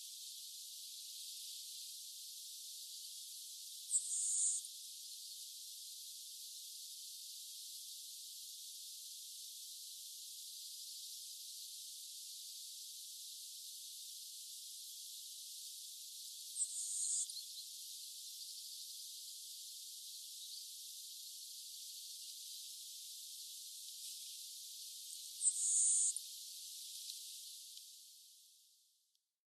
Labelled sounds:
LeConte's Sparrow (Ammospiza leconteii)
- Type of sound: song